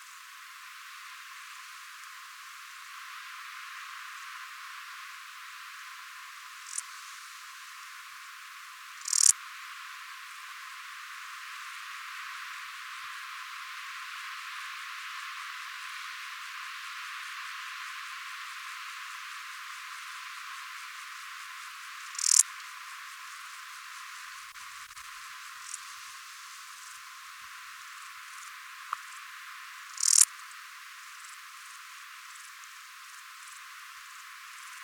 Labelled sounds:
Stal's Saddle Bush-cricket (Lluciapomaresius stalii)
- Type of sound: calling song